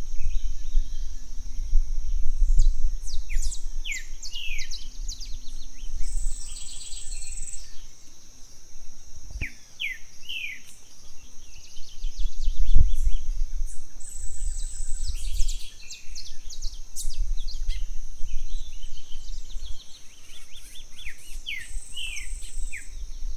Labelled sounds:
Streaked Saltator (Saltator striatipectus)
- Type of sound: song